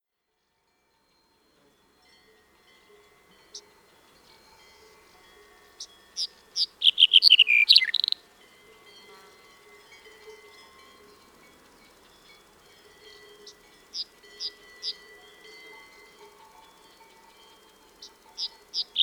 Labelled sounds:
Black-headed Bunting (Emberiza melanocephala)
- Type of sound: song
- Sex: male
- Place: Branchetto, Lessinia, Verona, Veneto, Italy
- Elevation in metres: 1500
- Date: 2015-07-01 08:00